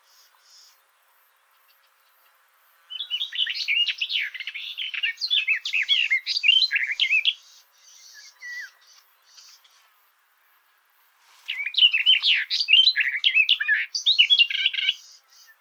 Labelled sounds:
Barred Warbler (Curruca nisoria)
- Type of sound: song